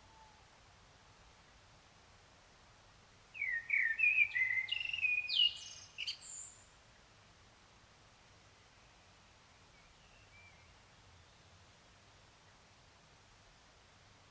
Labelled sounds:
Common Blackbird (Turdus merula)
- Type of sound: song